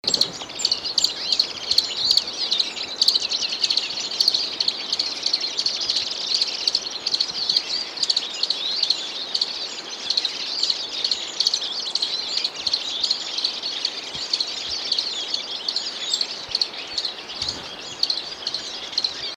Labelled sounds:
White-throated Treerunner (Pygarrhichas albogularis)
- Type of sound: call
- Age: adult
- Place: PN Tierra del Fuego, Tierra del Fuego, Argentina
- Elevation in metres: 20
- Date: 2020-01-16 10:30